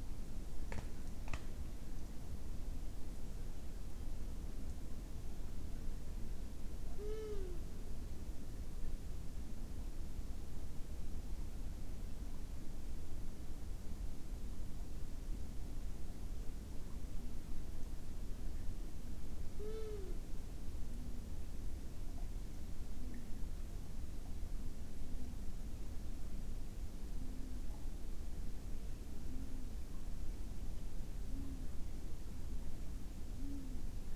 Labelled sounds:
Long-eared Owl (Asio otus)